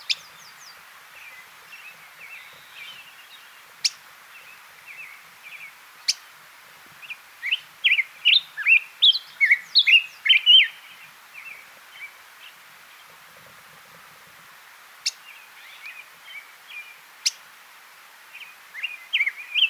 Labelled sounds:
Black-headed Grosbeak (Pheucticus melanocephalus)